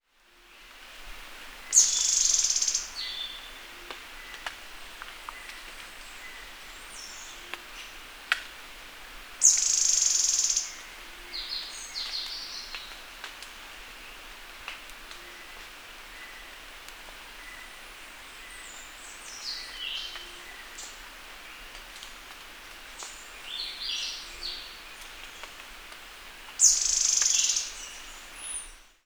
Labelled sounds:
Cinnamon Flycatcher (Pyrrhomyias cinnamomeus)
- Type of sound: song
- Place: Napo: 'Cabañas San Isidro', 1-2 km SW Cosanga, Ecuador
- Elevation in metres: 2100
- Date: 2024-03-09 07:22